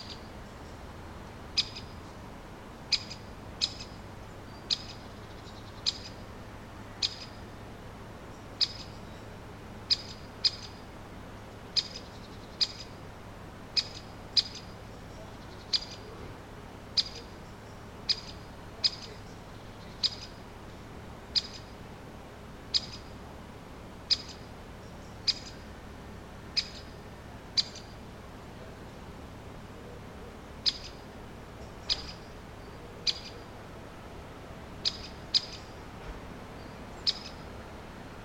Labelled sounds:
Great Spotted Woodpecker (Dendrocopos major)
- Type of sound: call